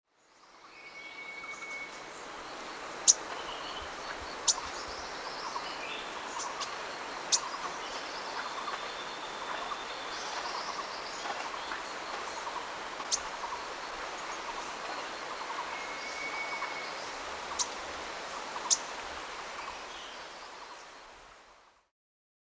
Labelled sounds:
Black-throated Sunbird (Aethopyga saturata)
- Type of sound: song
- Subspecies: annamensis
- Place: Ta Nung Valley, Vietnam
- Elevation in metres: 1400